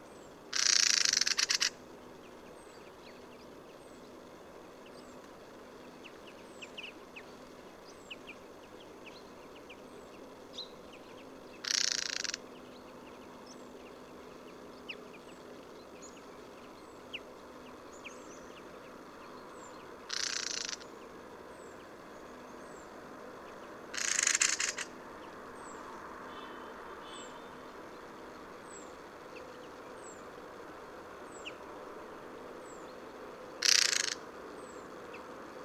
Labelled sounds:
Mistle Thrush (Turdus viscivorus)
- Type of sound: call